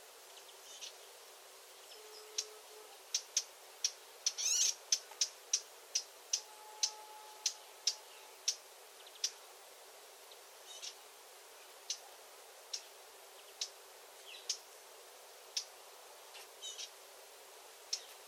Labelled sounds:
Eurasian Blackcap (Sylvia atricapilla)
- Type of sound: call